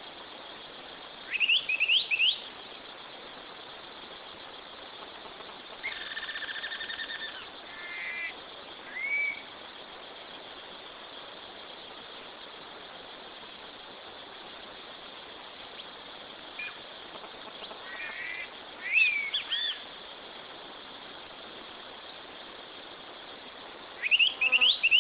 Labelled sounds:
Helmeted Manakin (Antilophia galeata)
- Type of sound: song